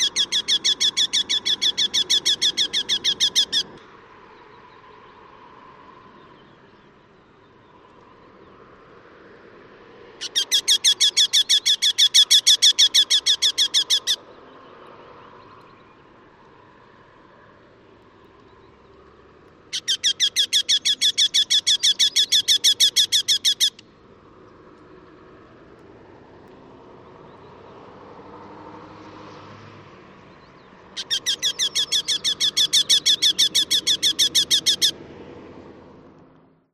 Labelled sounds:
Eurasian Wryneck (Jynx torquilla)
- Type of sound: song